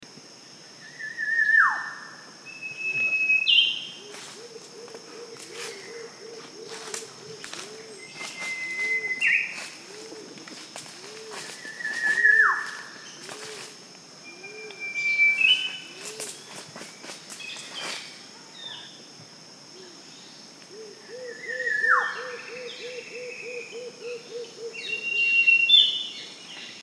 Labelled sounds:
Tanimbar Bush Warbler (Horornis carolinae)
- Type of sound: song
- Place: Tanimbar Islands: Site 1 Yamdena, Maluku, Indonesia
- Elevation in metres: 40
- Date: 2012-08-19 09:10